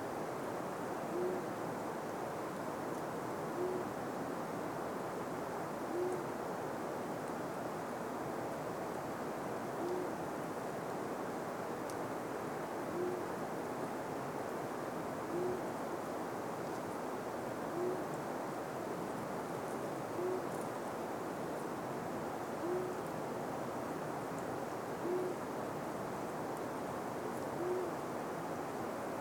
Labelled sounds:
Long-eared Owl (Asio otus)
- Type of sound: song